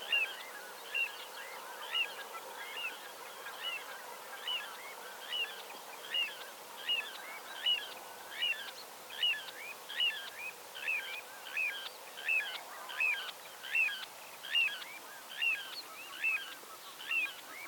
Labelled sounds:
Little Ringed Plover (Charadrius dubius)
- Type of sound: song